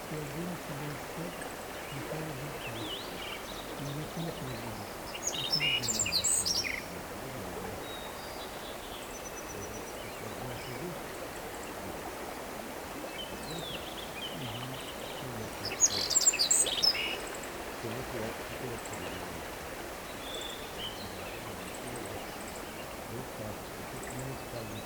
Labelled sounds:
Meadow Bunting (Emberiza cioides)
- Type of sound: song